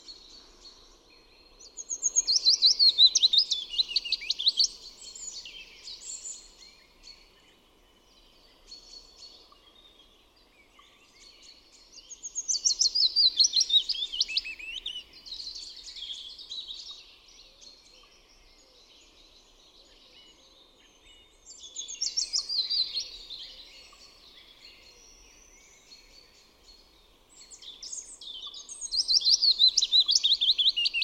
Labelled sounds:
Willow Warbler (Phylloscopus trochilus)
- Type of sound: song
- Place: Äspemåla, Oskarshamn Municipality, Kalmar län, Sweden
- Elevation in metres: 80
- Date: 2022-04-30 08:25